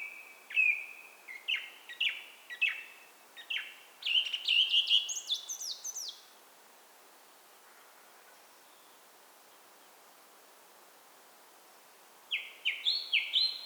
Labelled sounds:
Song Thrush (Turdus philomelos)
- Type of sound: song